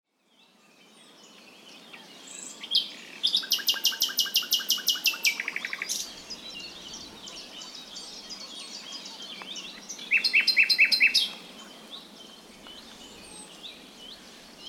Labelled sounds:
Common Nightingale (Luscinia megarhynchos)
- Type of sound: song
- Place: Westerveldse Bos, Zwolle, Overijssel, Netherlands
- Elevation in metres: 0
- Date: 2014-04-21 09:40